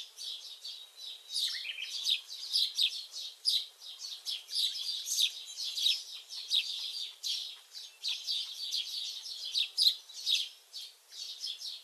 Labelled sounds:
House Sparrow (Passer domesticus)